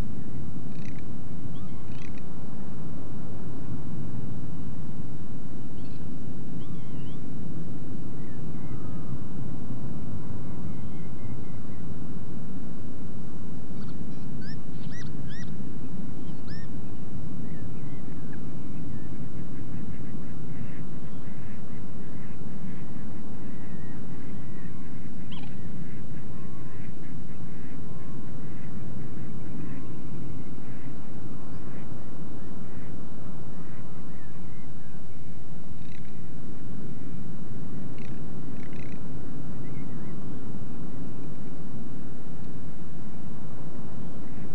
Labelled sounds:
Garganey (Spatula querquedula)
- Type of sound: nocturnal flight call